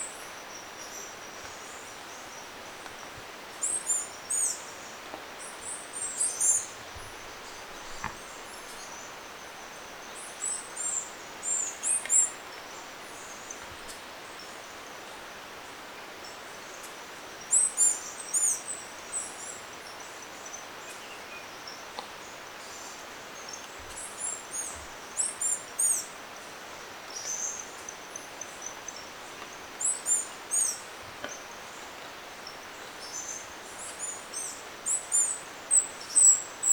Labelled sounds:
Glistening-green Tanager (Chlorochrysa phoenicotis)
- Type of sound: song